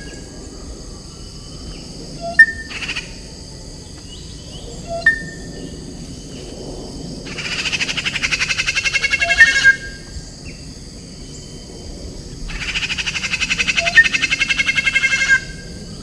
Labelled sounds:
Malayan Black Magpie (Platysmurus leucopterus)